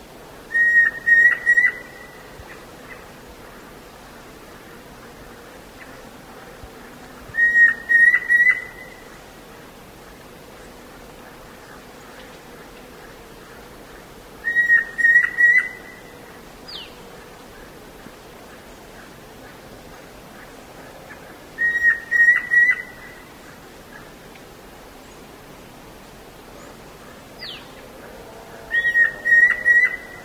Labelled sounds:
Rufous-faced Antpitta (Grallaria erythrotis)
- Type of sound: song